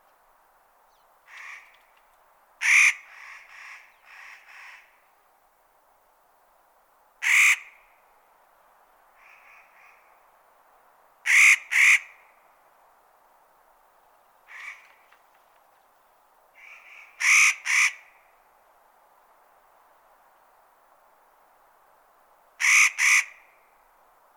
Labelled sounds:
Clark's Nutcracker (Nucifraga columbiana)
- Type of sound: call
- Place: May Lake, Yosemite NP, California, United States
- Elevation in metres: 2700
- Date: 2007-06-28 13:40